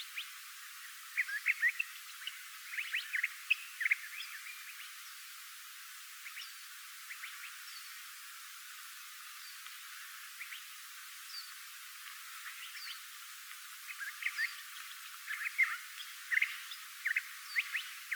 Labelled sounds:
Curve-billed Thrasher (Toxostoma curvirostre)
- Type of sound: song